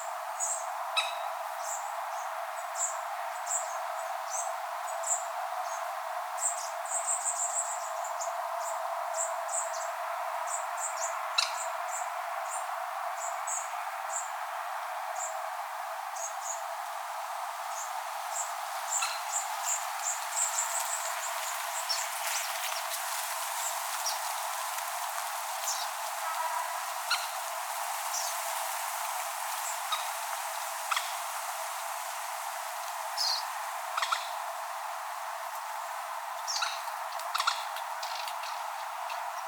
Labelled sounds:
Common Moorhen (Gallinula chloropus)
- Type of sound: alarm call